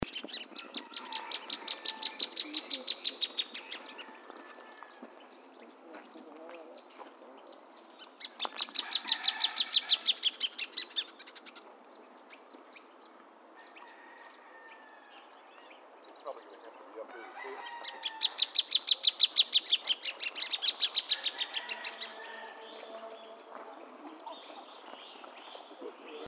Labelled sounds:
Plain Thornbird (Phacellodomus inornatus)
- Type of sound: short song
- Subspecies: castilloi
- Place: Agua Blanca, about 10 km NE, Portuguesa, Venezuela
- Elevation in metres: 220
- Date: 2008-01-24 08:15
- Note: Natural songs from pair actively moving in shrubs along dirt road in grassy second growth